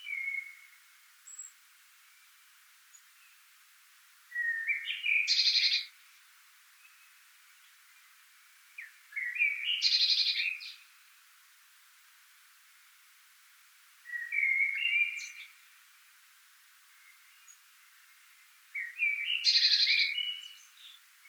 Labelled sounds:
Eurasian Blue Tit (Cyanistes caeruleus)